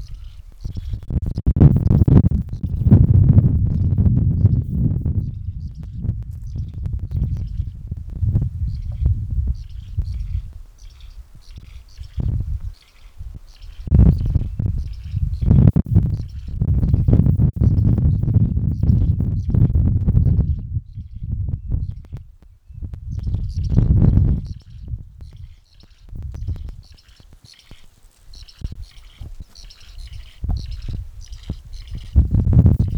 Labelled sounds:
Long-tailed Fiscal (Lanius cabanisi)